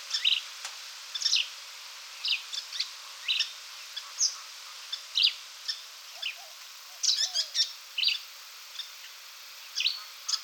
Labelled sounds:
Yellow-green Vireo (Vireo flavoviridis)
- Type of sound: song